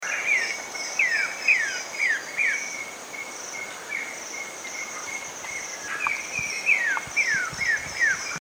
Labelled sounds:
Baumann's Olive Greenbul (Phyllastrephus baumanni)
- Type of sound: call?
- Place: Kalakpa Forest, Ghana
- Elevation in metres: 70
- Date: 2016-04-18
- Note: Bird not seen during recording, but confirmed by our guide. We lured one into view using this as playback